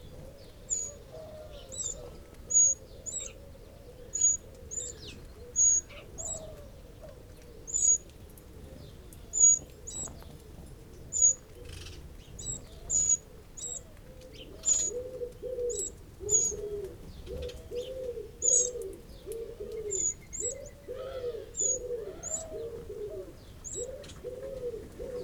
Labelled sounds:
Eurasian Wren (Troglodytes troglodytes)
- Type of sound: call